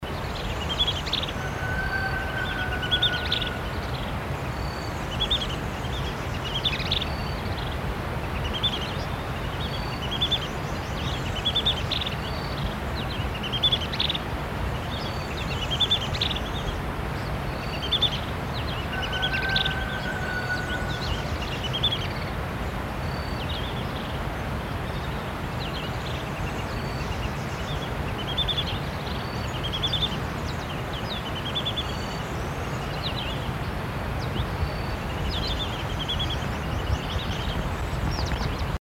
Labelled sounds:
Mouse-colored Tyrannulet (Phaeomyias murina)
- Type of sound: dawn song
- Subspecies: incomta
- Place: Imbabura: sideroad on Ibarra-Lita road, Ecuador
- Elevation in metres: 1200
- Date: 2015-03-21 06:03